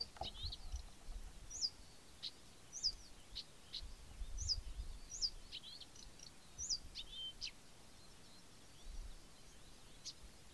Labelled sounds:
Blyth's Reed Warbler (Acrocephalus dumetorum)
- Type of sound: song
- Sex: male
- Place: Pasynki, Bielsk Podlaski, Poland
- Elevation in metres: 170
- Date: 2015-06-04 04:30